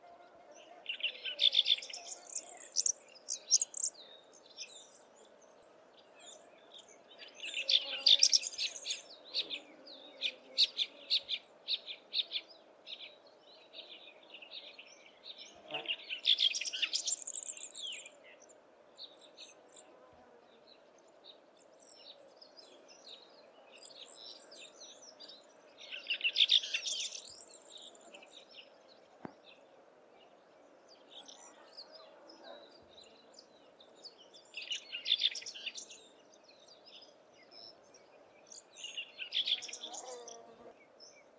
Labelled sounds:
Lark-like Bunting (Emberiza impetuani)
- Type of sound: song
- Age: adult
- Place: Makana Local Municipality, Western District, Eastern Cape, South Africa
- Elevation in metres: 600
- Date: 2021-04-04 08:30
- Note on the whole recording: Bird singing from bushes on the side of a stream in late summer